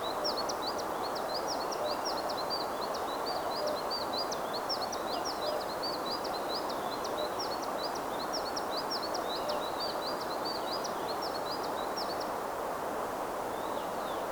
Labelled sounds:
Common Chiffchaff (Phylloscopus collybita)
- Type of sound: song